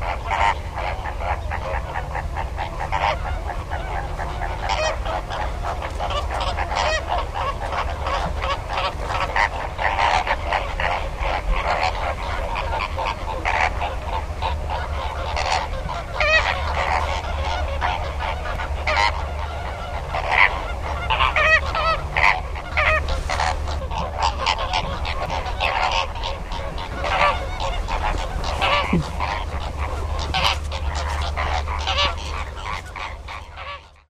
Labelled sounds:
Greater Flamingo (Phoenicopterus roseus)
- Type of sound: call